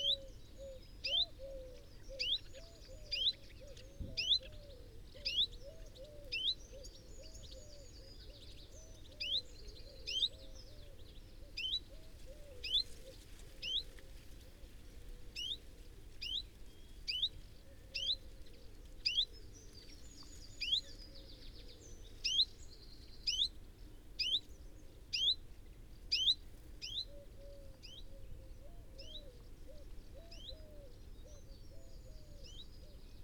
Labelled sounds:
Common Chiffchaff (Phylloscopus collybita)
- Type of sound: call